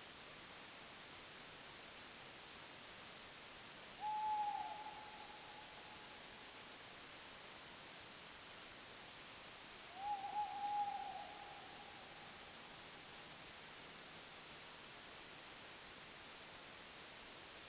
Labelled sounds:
Tawny Owl (Strix aluco)
- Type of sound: song